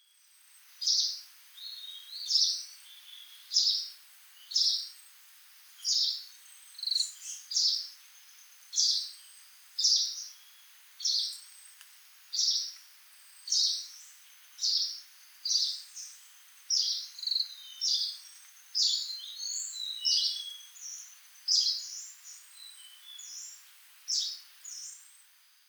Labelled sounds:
Two-barred Warbler (Phylloscopus plumbeitarsus)
- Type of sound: call
- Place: Phou Phanang (SW slope), Laos
- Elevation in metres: 300
- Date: 2021-10-24 08:15